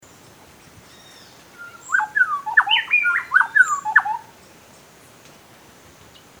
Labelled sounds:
Black-bellied Wren (Pheugopedius fasciatoventris)
- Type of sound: song
- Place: RNA El Paujil, Santander, Colombia
- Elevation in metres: 190
- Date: 2014-03-15 08:00